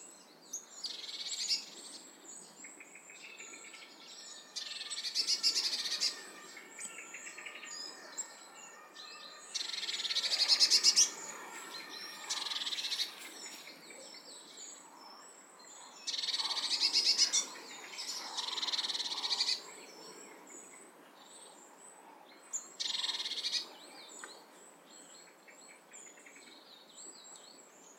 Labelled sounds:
Eurasian Blue Tit (Cyanistes caeruleus)
- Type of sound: alarm call